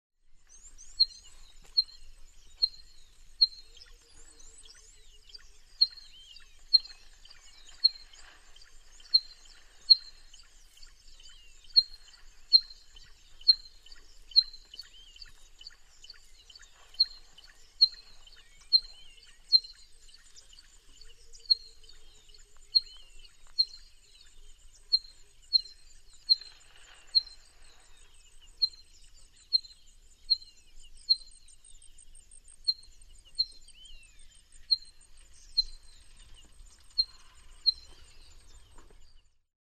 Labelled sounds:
Fan-tailed Grassbird (Catriscus brevirostris)
- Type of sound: song
- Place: Murchison falls National Park, Uganda
- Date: 2022-06-16 07:30